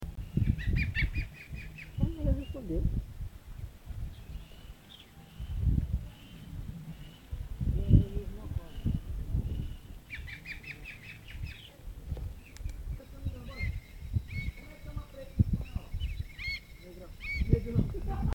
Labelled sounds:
Black-chested Buzzard-Eagle (Geranoaetus melanoleucus)
- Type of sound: call, song
- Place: Pão de Açúcar, Alagoas, Brazil
- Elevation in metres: 90
- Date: 2013-02-02 11:30